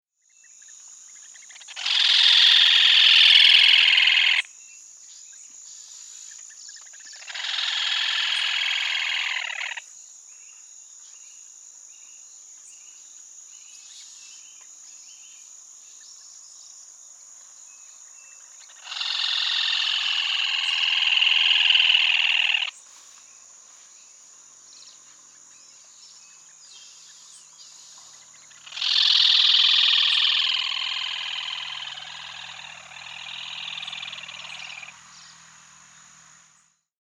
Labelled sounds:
White-throated Crake (Laterallus albigularis)
- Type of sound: song
- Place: Esquinas lodge, Piedras Blancas NP, Puntarenas, Costa Rica
- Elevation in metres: 100
- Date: 2010-03-22 06:10
- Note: (Background: Striped Cuckoo, Red-breasted Blackbird)